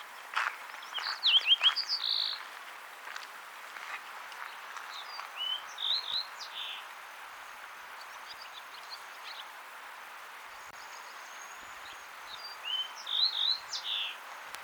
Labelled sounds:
Slate-colored Fox Sparrow (Passerella schistacea)
- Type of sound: song
- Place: Meadow Creek Reservoir, Jackson Co., Colorado, United States
- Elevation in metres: 2600
- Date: 2017-06-01 13:00